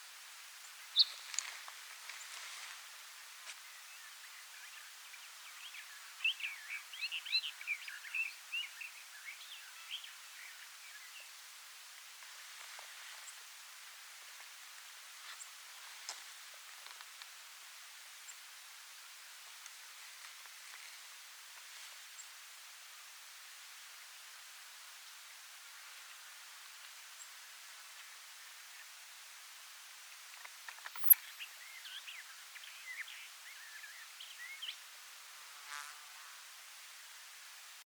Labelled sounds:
Grey Thrasher (Toxostoma cinereum)
- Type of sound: song